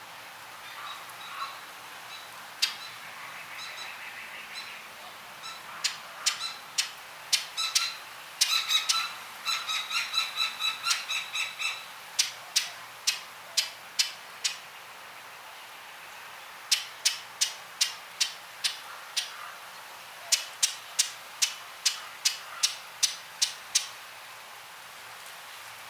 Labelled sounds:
Cactus Wren (Campylorhynchus brunneicapillus)
- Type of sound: call
- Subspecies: affinis
- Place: San José del Cabo, Los Cabos, Baja California Sur, Mexico
- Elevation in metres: 20
- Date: 2017-11-21 09:00
- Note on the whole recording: Cactus Wren is 4 meters high on top of cactus that is 7 meters distance